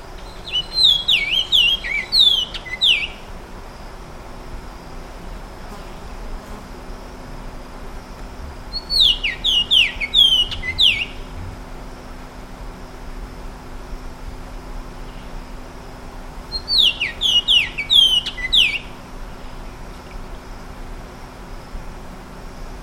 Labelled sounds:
Bahama Oriole (Icterus northropi)
- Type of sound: song